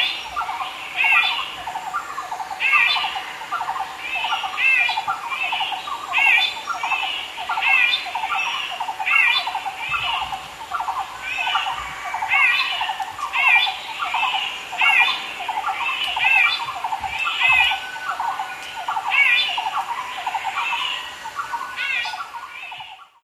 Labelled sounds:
Grey-eyed Bulbul (Iole propinqua)
- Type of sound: song